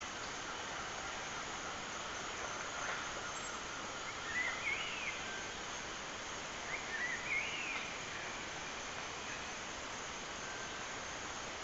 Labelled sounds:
Slate-colored Grosbeak (Saltator grossus)
- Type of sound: song
- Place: Puerto Ajacucho, Venezuela
- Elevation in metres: 160
- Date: 2011-03-24 06:30